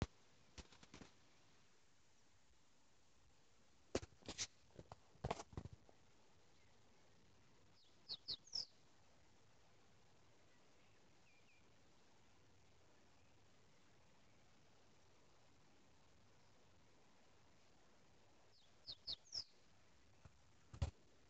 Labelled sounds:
Common Reed Bunting (Emberiza schoeniclus)
- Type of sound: song
- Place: Labergement-lès-Seurre, Côte-d'Or, Bourgogne, France
- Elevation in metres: 170
- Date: 2015-05-17 20:30
- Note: in a swampy area, 50cm tall grass